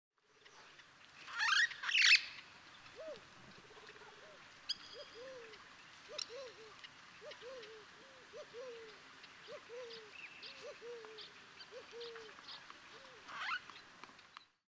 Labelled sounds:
Rüppell's Starling (Lamprotornis purpuroptera)
- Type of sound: call
- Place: Bilen Lodge area, Ethiopia
- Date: 2015-12-06 17:00